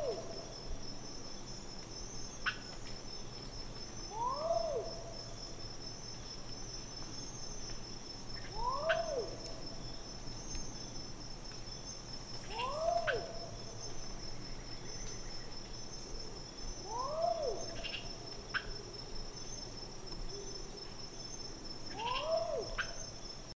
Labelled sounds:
Long-tailed Potoo (Nyctibius aethereus)
- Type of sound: song